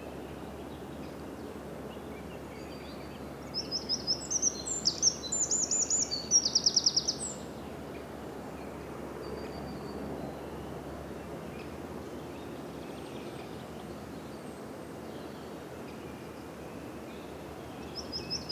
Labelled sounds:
Eurasian Wren (Troglodytes troglodytes)
- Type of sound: song